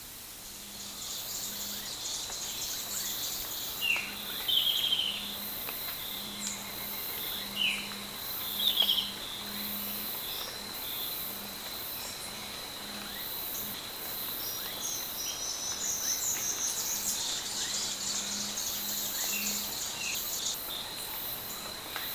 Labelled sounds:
Black-capped Tanager (Stilpnia heinei)
- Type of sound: song
- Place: Bremen-Cuchillas, Vereda Cruces, Filandia, Quindío, Colombia
- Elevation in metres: 1890
- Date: 2008-02-08 06:35
- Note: ID accurancy: 100%. Habitat: Low montane forest border. Code: OHM023B_2456 Tangara heinei. Equipment: Marantz PMD 222 with Sennheiser ME 66, TDK 60 SA-II